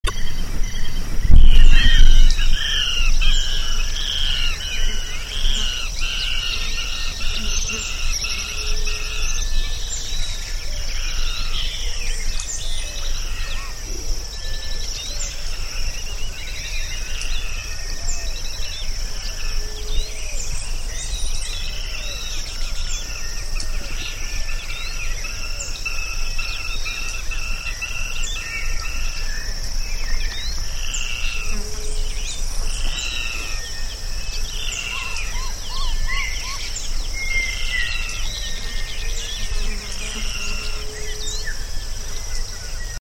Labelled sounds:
Ocellated Crake (Micropygia schomburgkii)
- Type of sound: song
- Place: ribeirão dos Porcos, Pedro Afonso, Tocantins, Brazil
- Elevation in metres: 280
- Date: 2010-09-24 06:00